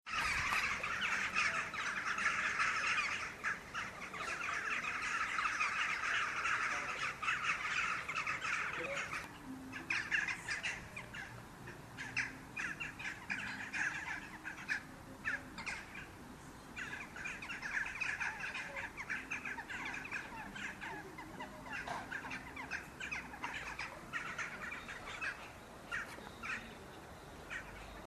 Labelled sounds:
Western Jackdaw (Coloeus monedula)
- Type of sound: call
- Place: Genneper Parken, Eindhoven, Noord-Brabant, Netherlands
- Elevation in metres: 20
- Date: 2018-09-06 18:31